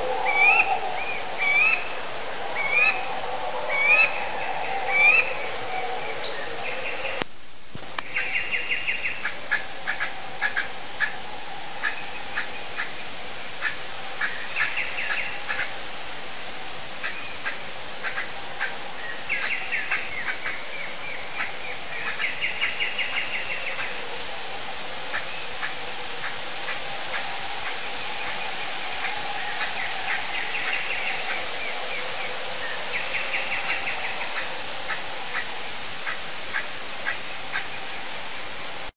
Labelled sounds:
Red-necked Aracari (Pteroglossus bitorquatus)
- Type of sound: call
- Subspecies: reichenowi
- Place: Tucuruí dam, left margin of the lake, state of Pará, Brazil
- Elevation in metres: 50
- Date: 2005-08-22 08:00
- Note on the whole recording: one individual, on canopy